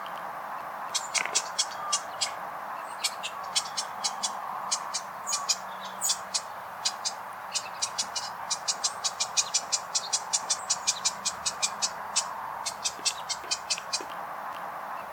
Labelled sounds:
Marsh Wren (Cistothorus palustris)
- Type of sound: call
- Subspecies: browningi
- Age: adult
- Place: Swan Lake, Victoria, B.C., Canada
- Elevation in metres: 10
- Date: 2021-10-01 08:00
- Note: Calls from single individual in marshy reeds at southwest end of boardwalk